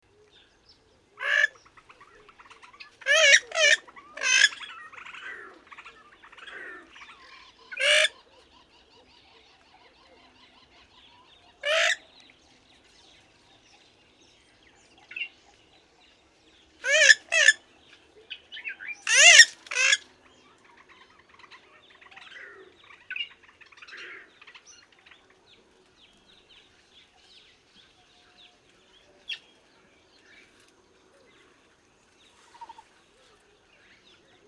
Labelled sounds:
African Swamphen (Porphyrio madagascariensis)
- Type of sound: call
- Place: Lake Awassa, Ethiopia
- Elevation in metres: 1700
- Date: 2015-01-09 08:10
- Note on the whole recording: calls from a pair of birds moving mostly hidden in a reed-choked pool very close to the lake but separated by a raised footpath